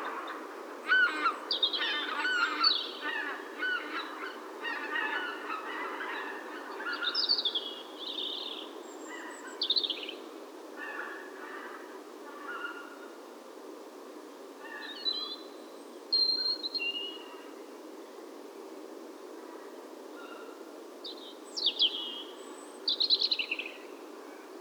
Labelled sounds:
Greater White-fronted Goose (Anser albifrons)